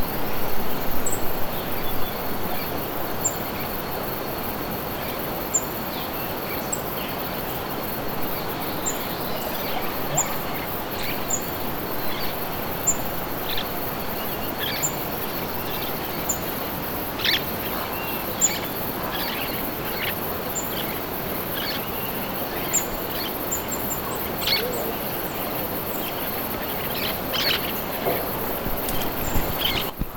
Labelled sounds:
Blue-browed Tanager (Tangara cyanotis)
- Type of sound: call